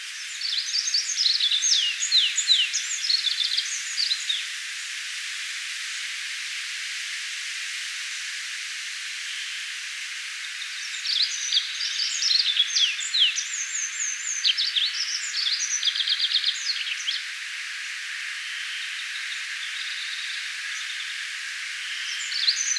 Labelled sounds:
Olive-backed Pipit (Anthus hodgsoni)
- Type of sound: song
- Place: Baikal Ringing Station, Tankhoy, Irkutsk, Russian Federation
- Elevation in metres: 440
- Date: 2018-06-10 05:10